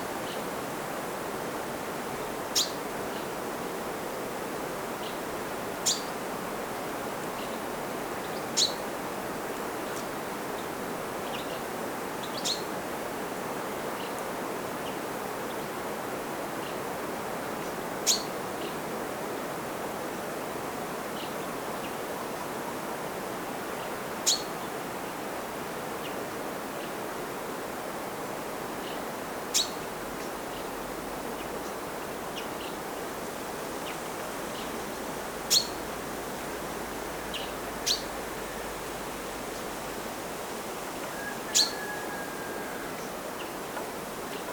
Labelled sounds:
Common Chaffinch (Fringilla coelebs)
- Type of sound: call